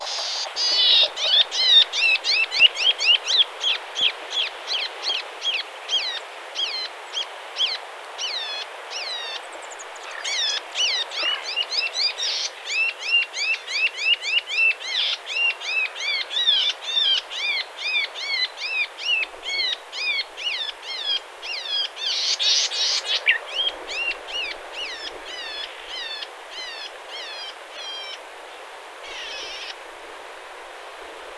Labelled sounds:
Golden-headed Cisticola (Cisticola exilis)
- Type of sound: call
- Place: Maroubra, Randwick City Council, New South Wales, Australia
- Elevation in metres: 10
- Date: 2017-01-25 17:30
- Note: Beach dune heathland